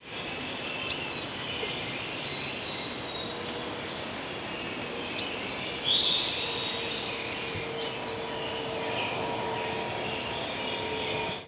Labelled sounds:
Blue-grey Gnatcatcher (Polioptila caerulea)
- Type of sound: call
- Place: Decatur, Atlanta, Georgia, United States
- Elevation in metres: 320
- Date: 2010-05-22 09:00